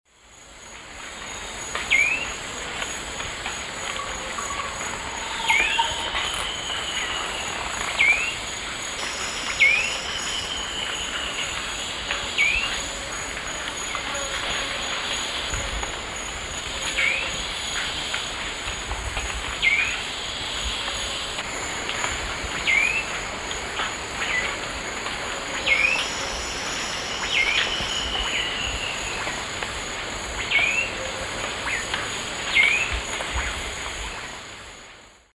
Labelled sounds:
Blue-throated Piping Guan (Pipile cumanensis)
- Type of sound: call
- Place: Sucumbíos: 'La Selva Jungle Lodge', n bank Río Napo, Ecuador
- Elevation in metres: 220